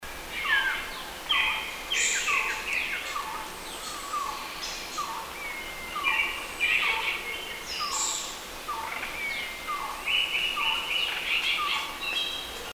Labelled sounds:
Resplendent Quetzal (Pharomachrus mocinno)
- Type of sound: song
- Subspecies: mocinno
- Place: Finca Las Nubes, forest above the coffee plantation, Guatemala
- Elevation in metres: 1900
- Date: 2013-03-06 06:00